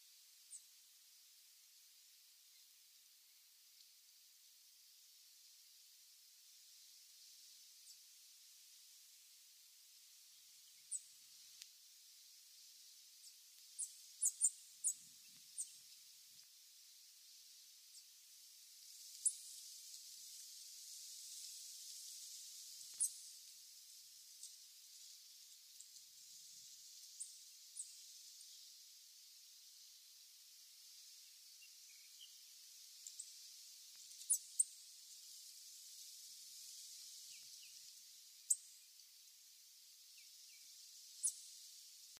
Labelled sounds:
Bananaquit (Coereba flaveola)